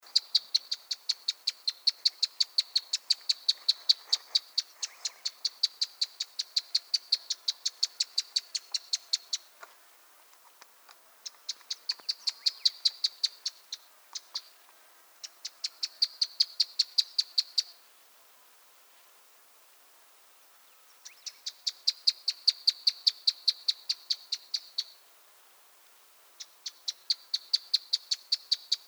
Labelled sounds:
Bolivian Earthcreeper (Tarphonomus harterti)
- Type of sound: song?
- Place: Middle Cerro Tunari, Cochabamba dept., Bolivia
- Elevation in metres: 3350
- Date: 2007-07-08 09:15
- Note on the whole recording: Response to playback from a bird (same as XC96634) perched about 2m up in short arid brush at edge of gully. Playback was from Samaipata area. This appears to be the highest elevation known for the species